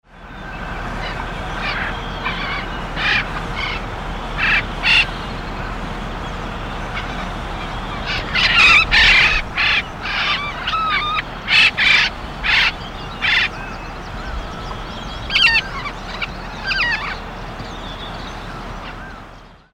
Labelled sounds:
Yellow-eared Parrot (Ognorhynchus icterotis)
- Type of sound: call
- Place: Cotopaxi: Las Palmas, Ecuador
- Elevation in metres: 2340
- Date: 1995-08-09 6:05